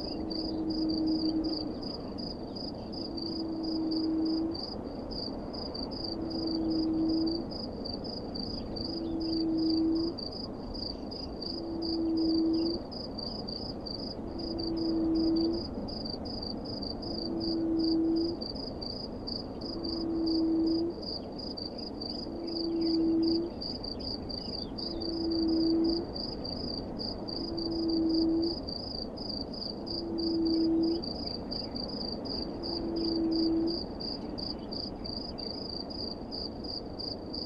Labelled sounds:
Common Buttonquail (Turnix sylvaticus)
- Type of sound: song